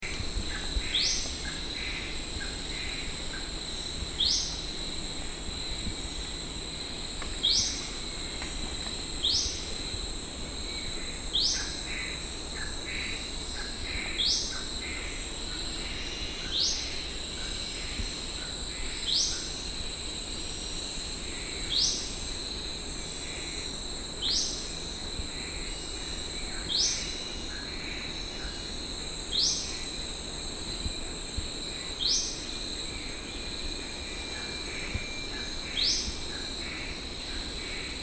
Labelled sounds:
White-winged Shrike-Tanager (Lanio versicolor)
- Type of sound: call
- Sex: male
- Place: Itaituba, Para, Brazil
- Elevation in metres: 150
- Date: 2013-08-23 08:30